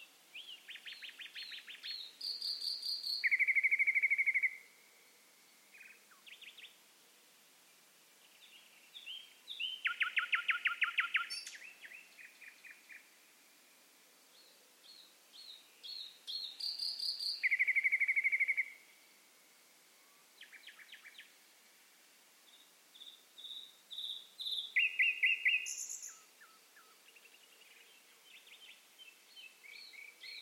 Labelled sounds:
Common Nightingale (Luscinia megarhynchos)
- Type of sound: song